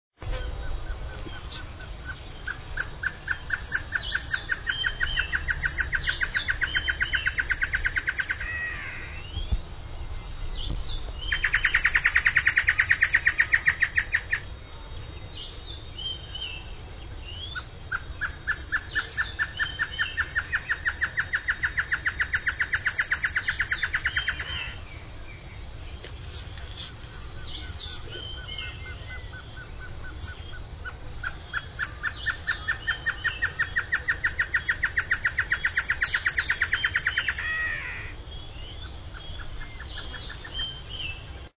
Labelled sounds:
Great Antshrike (Taraba major)
- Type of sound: song
- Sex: female
- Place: Santa Cruz de la Sierra Botanical Garden (near Santa Cruz de la Sierra), Provincia de Andrés Ibáñez, Departamento de Santa Cruz, Bolivia
- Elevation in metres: 380
- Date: 1998-10-06 09:30
- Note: Songs of one female perched near the ground, apparently responding to a neighbor of unknown sex